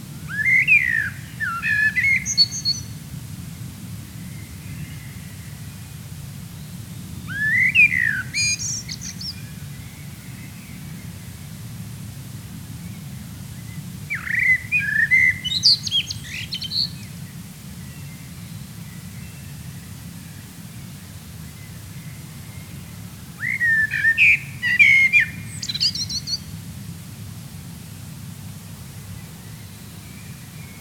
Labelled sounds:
Common Blackbird (Turdus merula)
- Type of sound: song